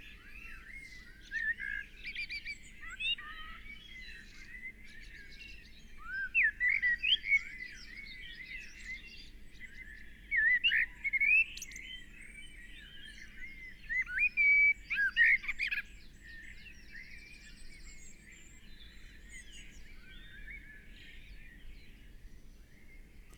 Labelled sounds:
Common Blackbird (Turdus merula)
- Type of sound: song